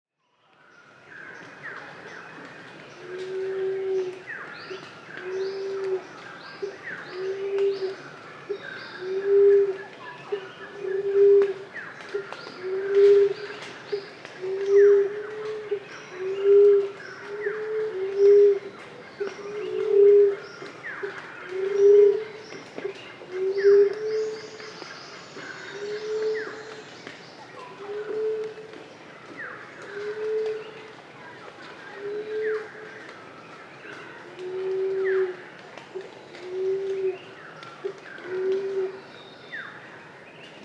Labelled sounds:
Common Emerald Dove (Chalcophaps indica)
- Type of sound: song
- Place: Bardiya National Park, Bardiya, Lumbini Province, Nepal
- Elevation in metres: 170
- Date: 2023-02-26 06:30